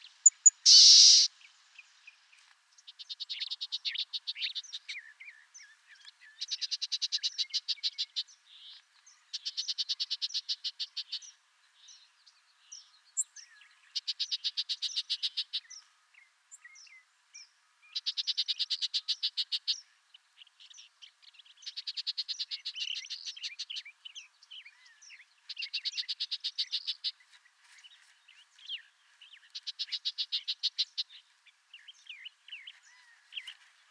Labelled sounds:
Black-tailed Gnatcatcher (Polioptila melanura)